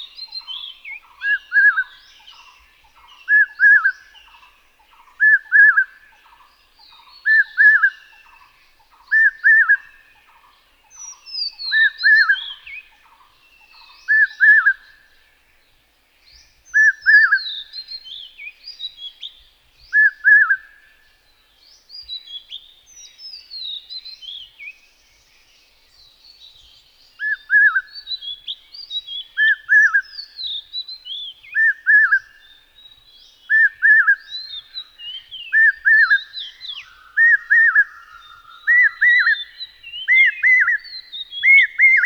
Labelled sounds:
Large Hawk-Cuckoo (Hierococcyx sparverioides)
- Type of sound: song